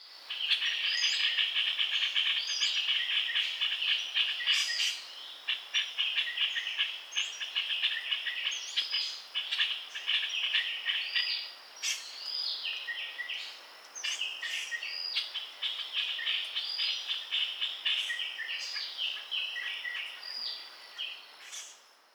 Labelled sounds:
Puff-throated Bulbul (Alophoixus pallidus)
- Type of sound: call
- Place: Na Hin (forest road east), Khammouane Province, Laos
- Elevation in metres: 440
- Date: 2020-11-22 06:45
- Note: Small group chattering. Presumably ssp. henrici in this location